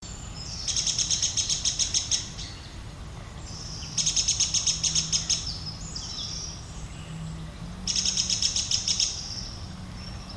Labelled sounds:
Song Thrush (Turdus philomelos)
- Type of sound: alarm call
- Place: Sabroso de Aguiar, Vila Pouca de Aguiar, Vila Real, Portugal
- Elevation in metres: 550
- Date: 2017-06-25 09:00